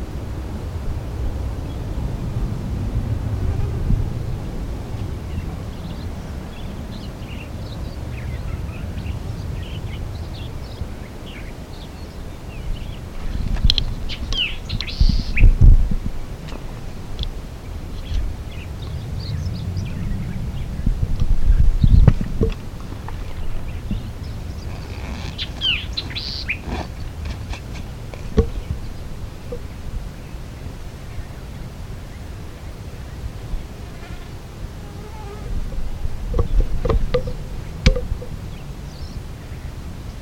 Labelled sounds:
White-eyed Vireo (Vireo griseus)
- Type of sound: song